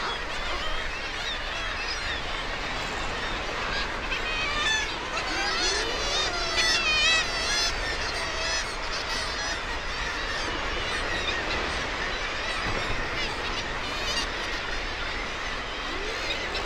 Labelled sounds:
Black-legged Kittiwake (Rissa tridactyla)